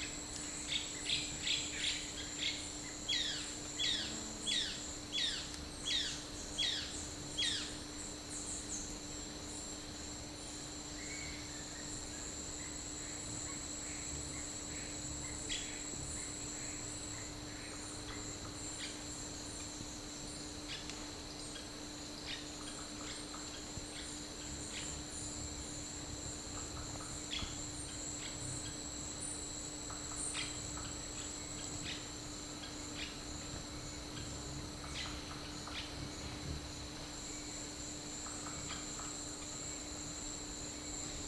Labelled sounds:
Ochre-bellied Flycatcher (Mionectes oleagineus)